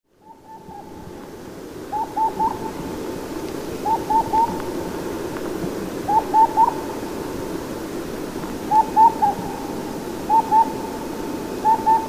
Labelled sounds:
Boreal Owl (Aegolius funereus)
- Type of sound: song
- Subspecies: funereus
- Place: Kitsanjärvi, Luutalahti, Finland
- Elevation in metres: 150
- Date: 2010-01-16 01:00